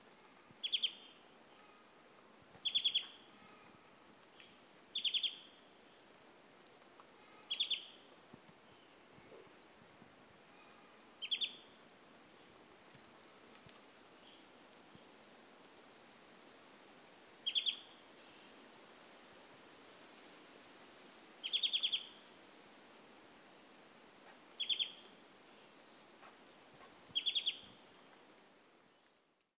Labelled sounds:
Thick-billed Euphonia (Euphonia laniirostris)